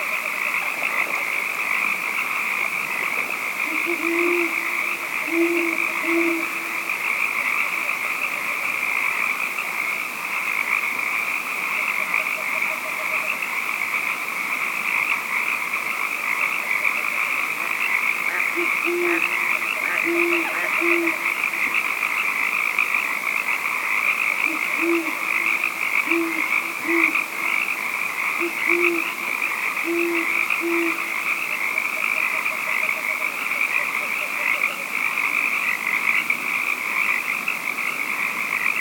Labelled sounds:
Great Horned Owl (Bubo virginianus)
- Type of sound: song